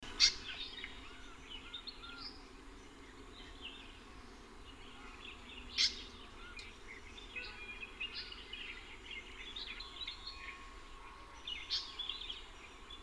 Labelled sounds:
Indian Paradise Flycatcher (Terpsiphone paradisi)
- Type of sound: call
- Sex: male
- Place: Pale-Velsao, Goa, India
- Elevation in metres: 10
- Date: 2014-12-28 07:30